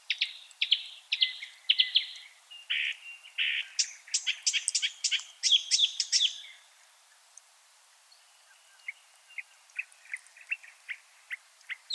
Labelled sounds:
Marsh Warbler (Acrocephalus palustris)
- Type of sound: song